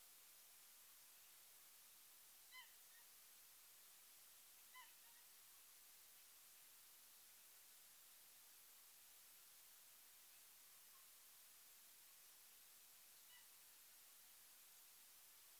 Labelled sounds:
Eurasian Coot (Fulica atra)
- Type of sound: nocturnal flight call
- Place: Garraf (near Vilanova i la Geltrú), Barcelona, Catalunya, Spain
- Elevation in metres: 20
- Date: 2020-04-02 04:30